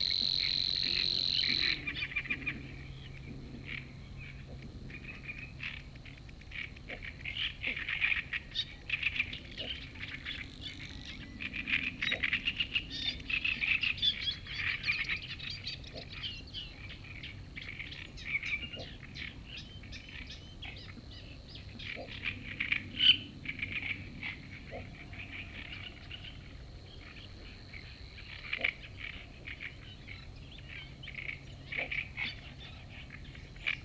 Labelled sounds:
Great Reed Warbler (Acrocephalus arundinaceus)
- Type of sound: song